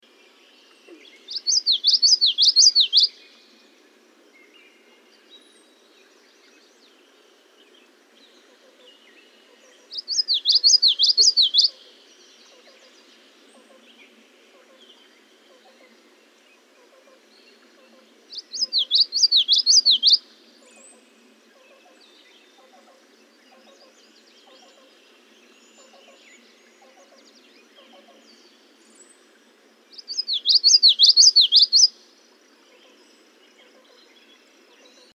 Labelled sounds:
Common Yellowthroat (Geothlypis trichas)
- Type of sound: song
- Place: Lancy Brook Wetlands Brookline / Mason, Hillsborough County, New Hampshire, United States
- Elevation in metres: 110
- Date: 2019-06-03 08:30